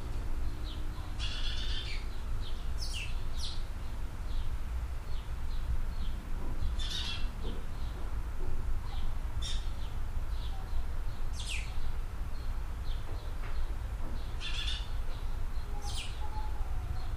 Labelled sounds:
House Sparrow (Passer domesticus)
- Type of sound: call